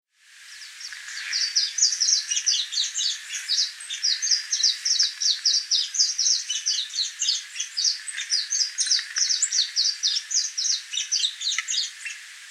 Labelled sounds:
Chestnut-bellied Flowerpiercer (Diglossa gloriosissima)
- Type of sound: song
- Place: RNA El Colibrí del Sol, Páramo de Frontino, Antioquia, Colombia
- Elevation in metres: 3150
- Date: 2011-02-07 11:00